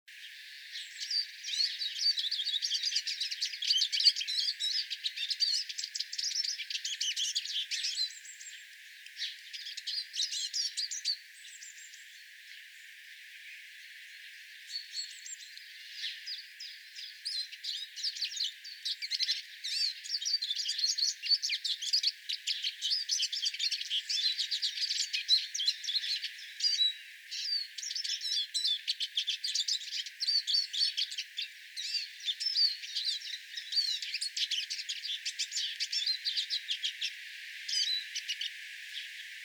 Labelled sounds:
Eurasian Siskin (Spinus spinus)
- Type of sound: song
- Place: Gedser, Danmarksgade, Denmark
- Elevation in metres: 8
- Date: 2017-04-18 06:31
- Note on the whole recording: Audition trim function used to cut away low frequency noise (wind), also cleaned a bit of mic handling noise in Audition. In background also tree and or house sparrow